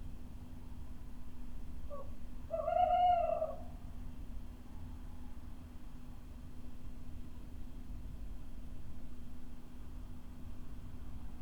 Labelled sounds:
Tawny Owl (Strix aluco)
- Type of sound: song